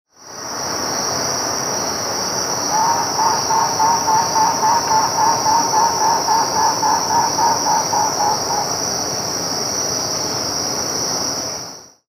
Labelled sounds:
Mangrove Cuckoo (Coccyzus minor)
- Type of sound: song
- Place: Black Point Park and Marina, Miami-Dade County, Florida, United States
- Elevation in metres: 0
- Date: 2016-04-23 07:09
- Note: one of a pair in mangroves